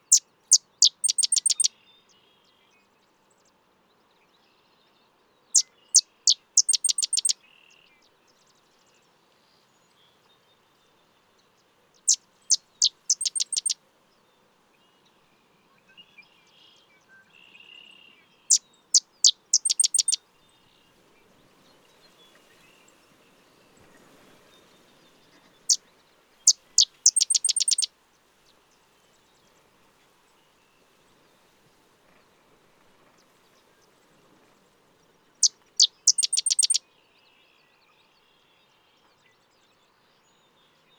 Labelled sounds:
Sedge Wren (Cistothorus stellaris)